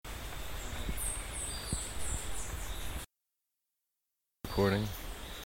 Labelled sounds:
Amazonian Scrub Flycatcher (Sublegatus obscurior)
- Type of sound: call
- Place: Picuroyacu, Maynas, Loreto Region, Peru
- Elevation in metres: 110
- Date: 2013-08-06 11:00
- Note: Originally uploaded as a Mystery, with the notes given below. The call of interest is the single descending "Seew", heard once near the beginning of the cut and once (frustratingly covered by my dictated notes) near the end of the cut. ~30 seconds of time have been removed between the two calls. I saw the bird that produced this vocalization poorly, and felt that it was almost surely a Tyrannid of small or medium size (e.g. Tyrannulet or smallish Elaenia). NOTE that I selected "no" for the bird-seen option. This is technically incorrect, but if this recording is identified and enters the main collection I didn't want to convey the impression that it was identified visually! Habitat was heavily degraded forest edge on nutrient poor, sandy soil (but not pure white sand). Bird called repeatedly. These calls were recorded after pishing. Could this be the call of Amazonian Scrub-Flycatcher, or is it something else?